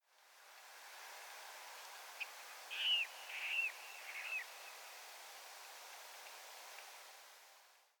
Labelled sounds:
Water Rail (Rallus aquaticus)
- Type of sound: nocturnal flight call
- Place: Tarnos, Landes, Nouvelle-Aquitaine, France
- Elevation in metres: 40
- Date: 2022-05-12 03:05